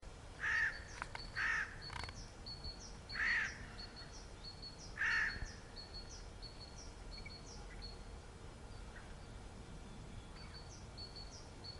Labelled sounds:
Eurasian Jay (Garrulus glandarius)
- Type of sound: call, imitation, song, mimicry/imitation
- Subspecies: glandarius
- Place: Gmina Kęty (near Kęty), Powiat oświęcimski, Małopolskie, Poland
- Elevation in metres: 280
- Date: 2022-02-27 12:40